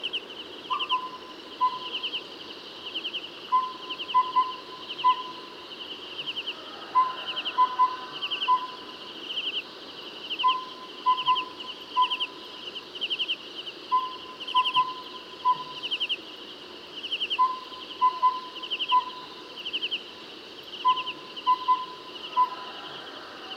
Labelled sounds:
Collared Owlet (Taenioptynx brodiei)
- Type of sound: song
- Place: Meishan, Taiwan
- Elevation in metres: 850
- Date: 2021-03-19 05:30